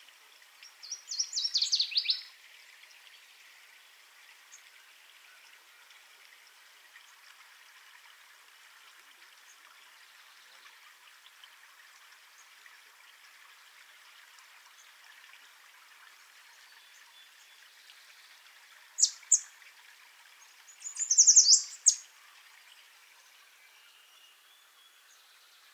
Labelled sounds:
American Yellow Warbler (Setophaga aestiva)